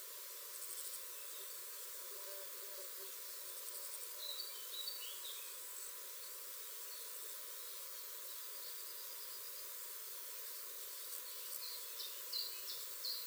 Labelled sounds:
Common Chiffchaff (Phylloscopus collybita)
- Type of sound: song